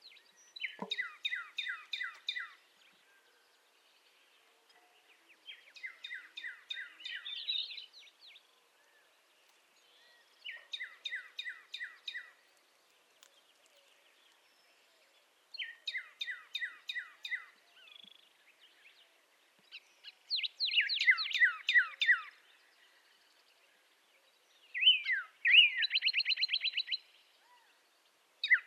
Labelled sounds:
Pyrrhuloxia (Cardinalis sinuatus)
- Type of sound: song